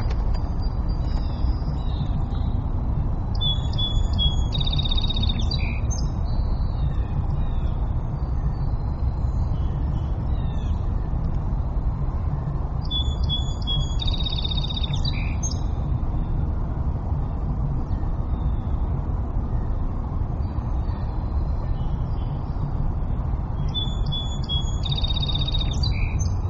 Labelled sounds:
Song Sparrow (Melospiza melodia)
- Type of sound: song